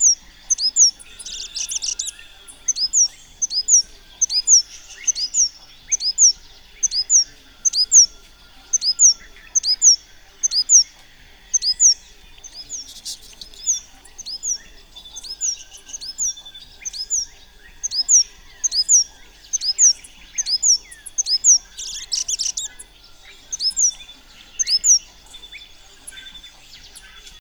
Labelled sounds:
Chestnut-vented Conebill (Conirostrum speciosum)
- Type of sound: song